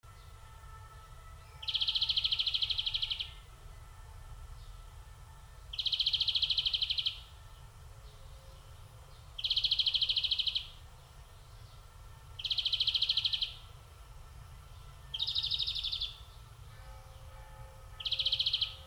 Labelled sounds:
European Greenfinch (Chloris chloris)
- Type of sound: song
- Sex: male
- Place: Córdoba, Córdoba, Andalucía, Spain
- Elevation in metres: 110
- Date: 2018-04-01